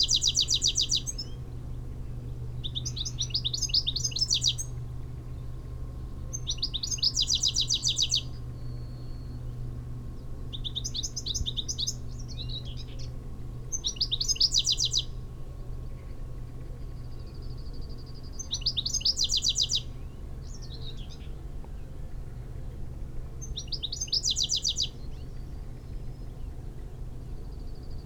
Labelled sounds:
European Goldfinch (Carduelis carduelis)